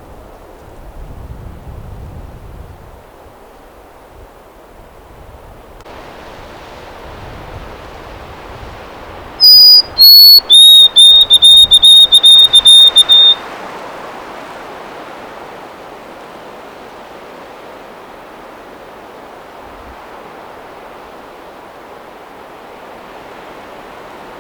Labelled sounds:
White-throated Sparrow (Zonotrichia albicollis)
- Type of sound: song